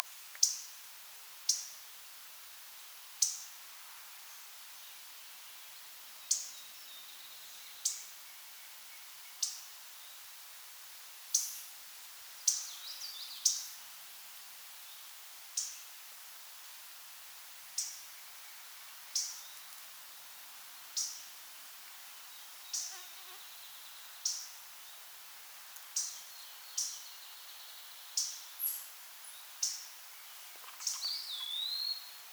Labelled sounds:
Indigo Bunting (Passerina cyanea)
- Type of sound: call
- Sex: male
- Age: adult
- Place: Lyon's Woods Forest Preserve, Lake County, Illinois, United States
- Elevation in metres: 200
- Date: 2020-07-06 06:10